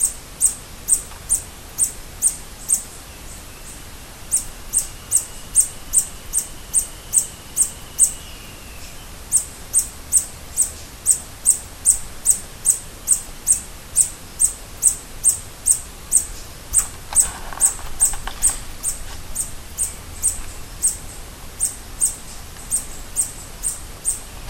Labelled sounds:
Versicolored Emerald (Chrysuronia versicolor)
- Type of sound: song